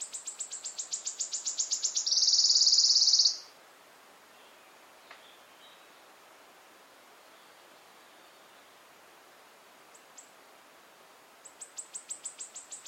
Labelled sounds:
Wood Warbler (Phylloscopus sibilatrix)
- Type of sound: song